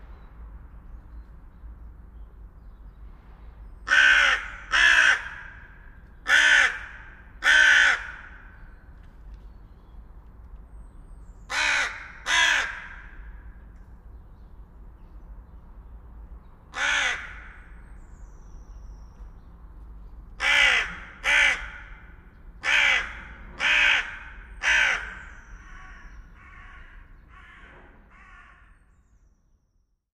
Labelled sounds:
Carrion Crow (Corvus corone)